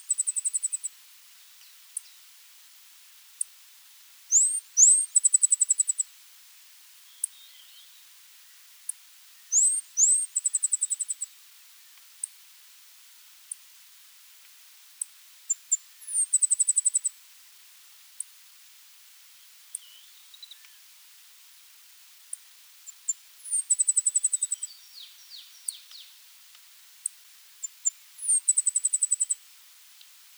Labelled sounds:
Sao Francisco Sparrow (Arremon franciscanus)
- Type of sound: song